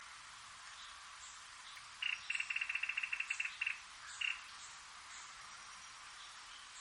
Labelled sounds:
Ochre-faced Tody-Flycatcher (Poecilotriccus plumbeiceps)
- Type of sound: song
- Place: Salseiro, Vidal Ramos, Santa Catarina, Brazil
- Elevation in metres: 450
- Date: 2011-06-06